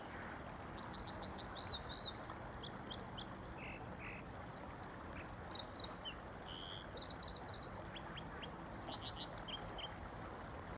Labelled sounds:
American Dipper (Cinclus mexicanus)
- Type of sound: song
- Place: Wilson, Teton County, Wyoming, United States
- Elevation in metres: 1900
- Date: 2024-01-12 16:30